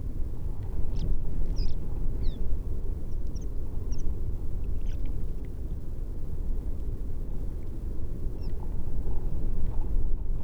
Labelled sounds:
Horned Lark (Eremophila alpestris)
- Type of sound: call
- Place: Oostvoorne, Voorne aan Zee, Zuid-Holland, Netherlands
- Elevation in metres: 10
- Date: 2024-01-13 10:00